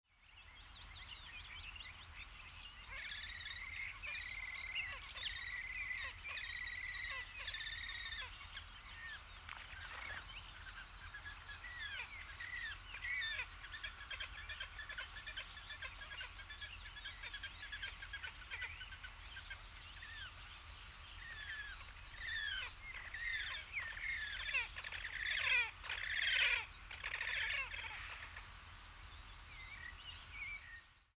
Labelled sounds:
Horned Grebe (Podiceps auritus)
- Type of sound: call, duet
- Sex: female, male
- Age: adult
- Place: Nyköping Municipality, Södermanlands län, Sweden
- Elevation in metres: 20
- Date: 2022-06-11